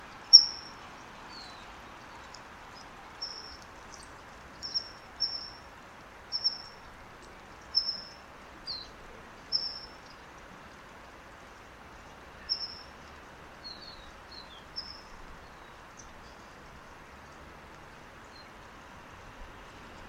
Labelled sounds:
Black Redstart (Phoenicurus ochruros)
- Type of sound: call
- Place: Rua Monte de Castro, São vicente, Braga, Portugal
- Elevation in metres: 190
- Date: 2023-12-29 10:37